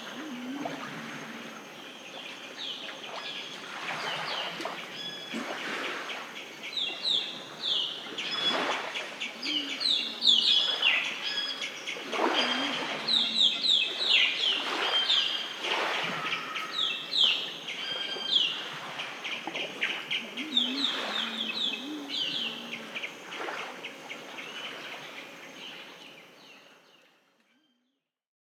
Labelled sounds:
Red-cheeked Parrot (Geoffroyus geoffroyi)
- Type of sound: call